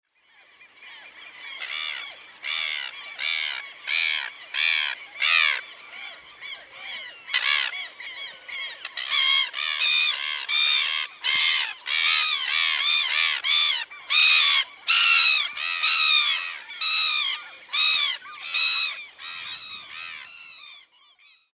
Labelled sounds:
Brown-hooded Gull (Chroicocephalus maculipennis)
- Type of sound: song
- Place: Tapalque, Buenos Aires, Argentina
- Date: 2004-08-14